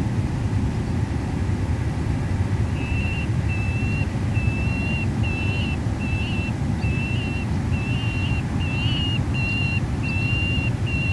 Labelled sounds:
Peregrine Falcon (Falco peregrinus)
- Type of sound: flight call